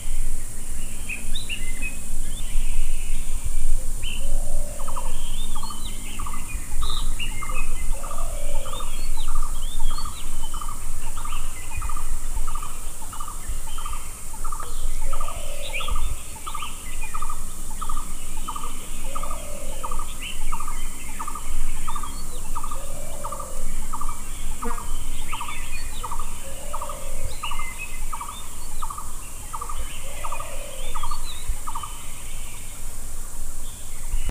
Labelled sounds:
Blue-throated Barbet (Psilopogon asiaticus)
- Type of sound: song